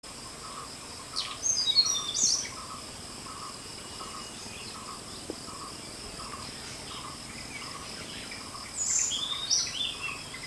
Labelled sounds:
Hainan Blue Flycatcher (Cyornis hainanus)
- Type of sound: song
- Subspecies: hainanus
- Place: Tatkon, Yamethin, Naypyidaw Union Territory, Myanmar
- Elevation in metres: 440
- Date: 2015-10-27 08:00